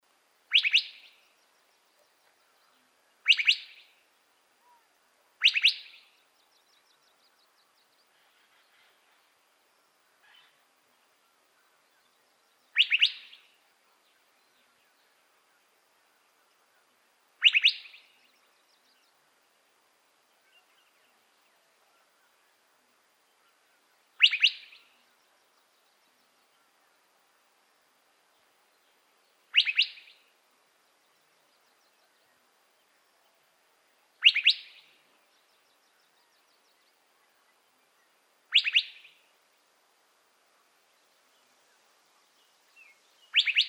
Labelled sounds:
Curve-billed Thrasher (Toxostoma curvirostre)
- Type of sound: call
- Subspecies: celsum
- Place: Portal, Arizona, United States
- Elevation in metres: 1400
- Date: 2013-05-11 04:55